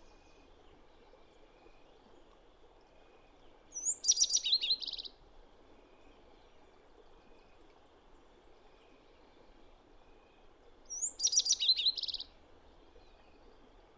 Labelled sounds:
Oaxaca Sparrow (Aimophila notosticta)
- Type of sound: song